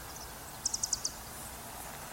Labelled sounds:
Zitting Cisticola (Cisticola juncidis)
- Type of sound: call
- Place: Briteiros (Santo Estêvão), Guimarães, Braga, Portugal
- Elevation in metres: 130
- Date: 2022-11-01 10:44